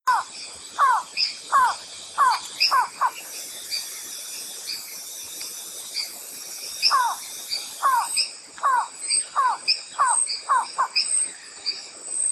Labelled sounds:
Band-tailed Antshrike (Thamnophilus melanothorax)
- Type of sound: song
- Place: Almeirim, Almeirim, State of Pará, Brazil
- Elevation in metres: 50
- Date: 2013-07-05 16:30